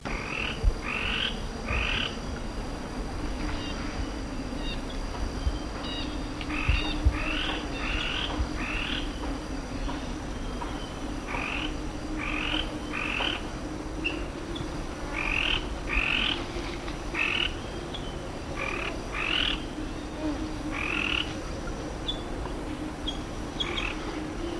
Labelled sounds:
Yellow-eared Bulbul (Pycnonotus penicillatus)
- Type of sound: call
- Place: Sinharaja, Sri Lanka
- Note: Previously published on AVoCet as AV5572. Certainty: slightly less than 100%. ID determined by: not specifically indicated; recordist normally sees birds recorded and indicates if any question; matches description in Birds of South Asia. GPS: Estimate from Google Earth. Recorded May 2-5, 1997